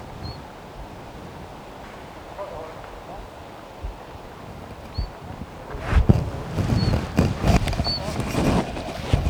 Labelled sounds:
Common Chiffchaff (Phylloscopus collybita)
- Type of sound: call
- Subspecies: tristis
- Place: Rynningeviken, Örebro Municipality, Örebro län, Sweden
- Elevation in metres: 30
- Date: 2020-10-11 12:00